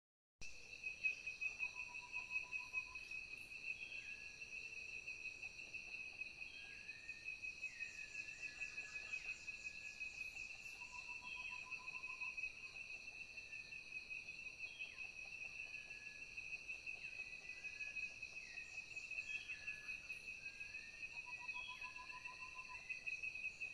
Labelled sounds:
Blue-headed Crested Flycatcher (Trochocercus nitens)
- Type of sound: song
- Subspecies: reichenowi
- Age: adult
- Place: Naiahun, Pujehun, Southern Province, Sierra Leone
- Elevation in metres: 120
- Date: 2022-03-12 06:55